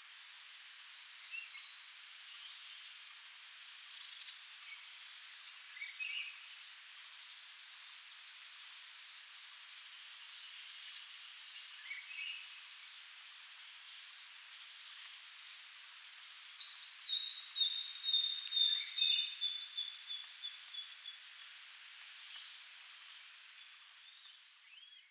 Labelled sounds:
Long-tailed Broadbill (Psarisomus dalhousiae)
- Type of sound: song